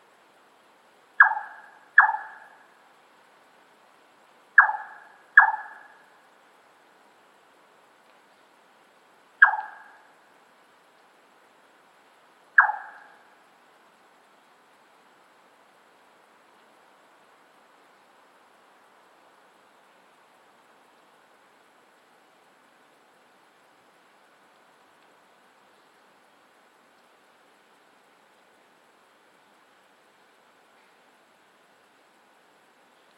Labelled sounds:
Large-tailed Nightjar (Caprimulgus macrurus)
- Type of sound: song